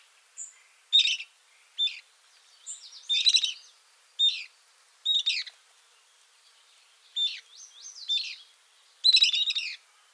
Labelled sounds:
Northern Beardless Tyrannulet (Camptostoma imberbe)
- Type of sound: call